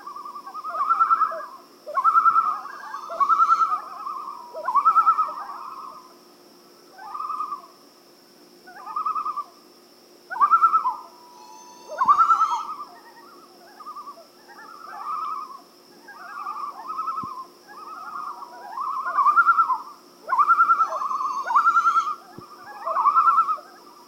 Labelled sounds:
Common Loon (Gavia immer)
- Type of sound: call